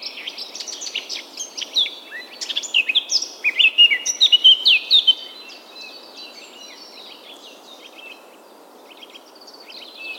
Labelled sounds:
Eurasian Blackcap (Sylvia atricapilla)
- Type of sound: song